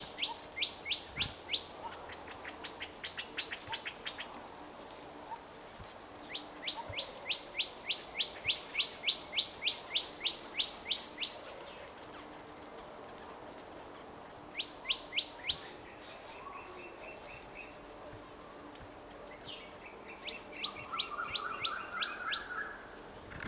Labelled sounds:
Common Tailorbird (Orthotomus sutorius)
- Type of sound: call
- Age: adult
- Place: Cha-am Forest Park, Thailand
- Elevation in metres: 10
- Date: 2023-02-05 10:31